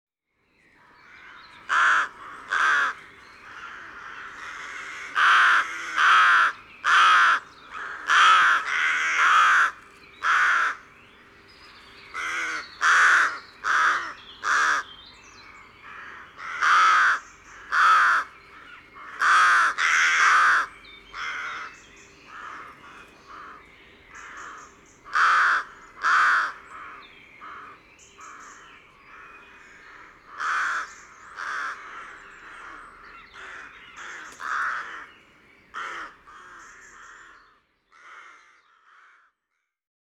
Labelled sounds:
Rook (Corvus frugilegus)
- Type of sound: call, flight call, song
- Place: Firminy, Loire, Rhone-Alpes, France
- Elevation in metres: 480
- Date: 2006-04-09 07:00